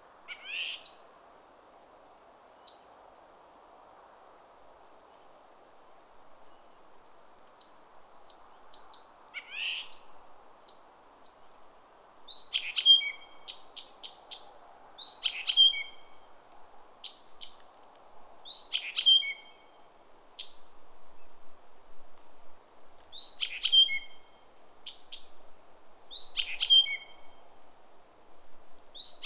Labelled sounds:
Blyth's Reed Warbler (Acrocephalus dumetorum)